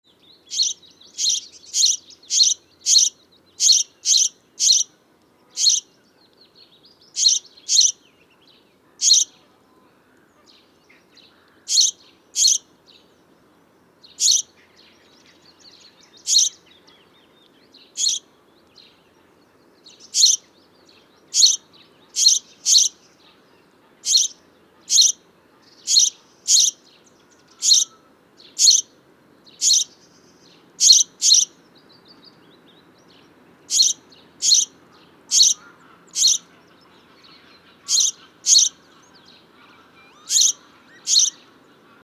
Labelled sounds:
House Sparrow (Passer domesticus)
- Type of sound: song
- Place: Hornborgarsjön, Västergötland, Sweden
- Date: 2012-05-01 07:10